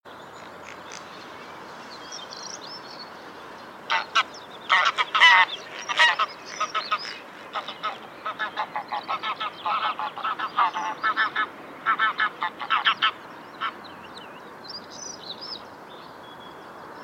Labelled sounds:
Greylag Goose (Anser anser)
- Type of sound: flight call
- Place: Tessenderlo, Limburg, Vlaanderen, Belgium
- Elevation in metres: 20
- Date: 2021-03-25 10:10